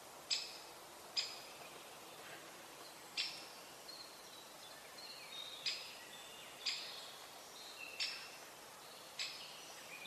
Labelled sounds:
Great Spotted Woodpecker (Dendrocopos major)
- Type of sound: call